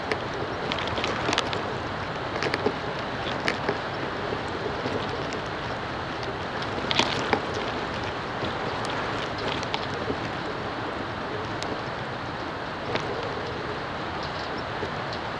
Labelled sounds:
Black Redstart (Phoenicurus ochruros)
- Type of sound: nocturnal flight call
- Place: Cost ar Reun, Ouessant, Finistère, Bretagne, France
- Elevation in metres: 20
- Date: 2019-09-23 01:00